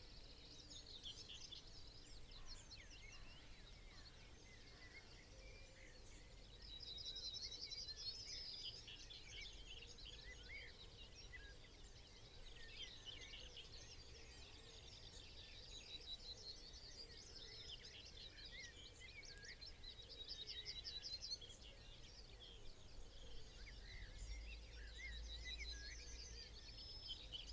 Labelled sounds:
Yellowhammer (Emberiza citrinella)